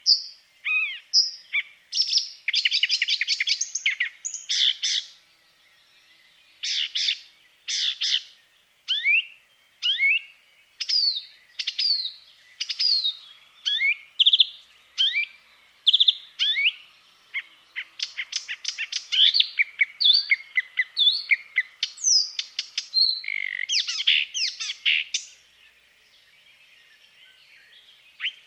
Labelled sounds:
Marsh Warbler (Acrocephalus palustris)
- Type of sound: song